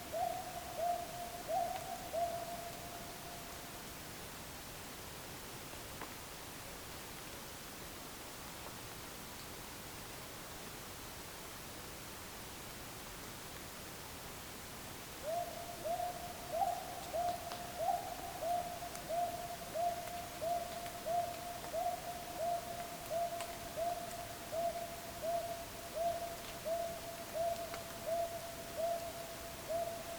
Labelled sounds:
Northern Boobook (Ninox japonica)
- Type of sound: song